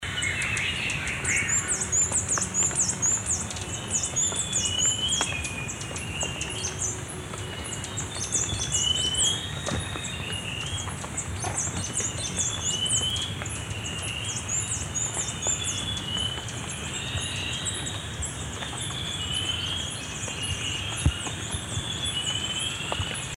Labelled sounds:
Capped Conebill (Conirostrum albifrons)
- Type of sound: song
- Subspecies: atrocyaneum
- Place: Pichincha: Tandayapa ridge 3 km SSW Tandayapa, Ecuador
- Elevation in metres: 2300
- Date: 1997-05-03 06:30